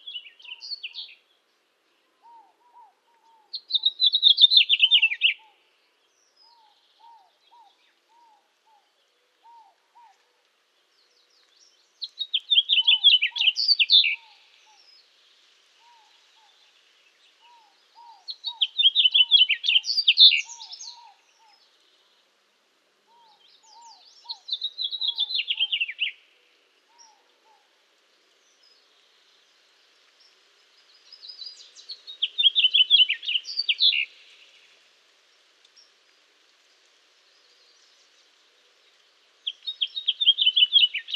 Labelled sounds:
House Finch (Haemorhous mexicanus)
- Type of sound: song